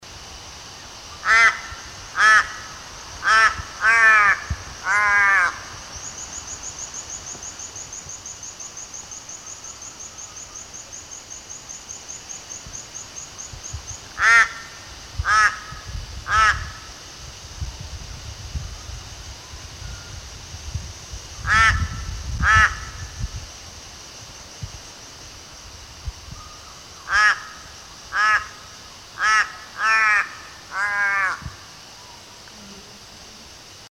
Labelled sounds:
Torresian Crow (Corvus orru)
- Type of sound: calls of a perched bird
- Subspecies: orru
- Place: Varirata National Park, National Capital District, Papua New Guinea
- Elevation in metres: 750
- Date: 2007-01-02 16:30
- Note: Seen well. Ref.: NK (B 180-188)